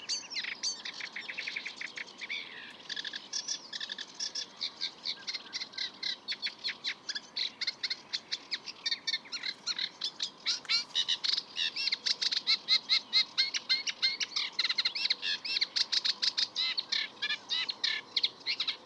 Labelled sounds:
Eurasian Reed Warbler (Acrocephalus scirpaceus)
- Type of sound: song